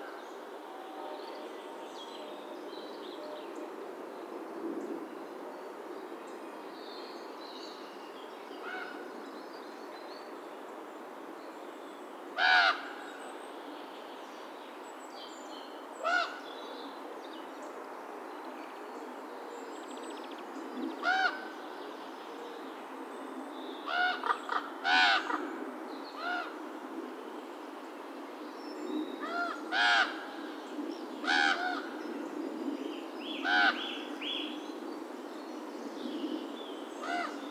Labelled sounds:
Northern Raven (Corvus corax)
- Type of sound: call